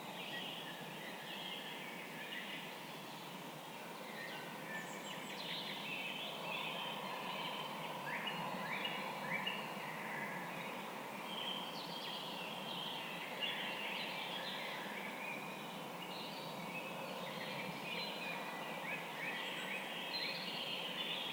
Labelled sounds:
Tawny Owl (Strix aluco)